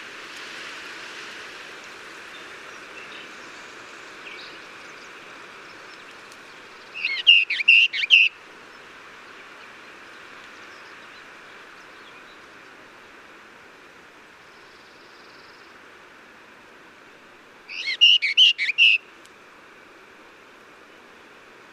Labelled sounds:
Western Orphean Warbler (Curruca hortensis)
- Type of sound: song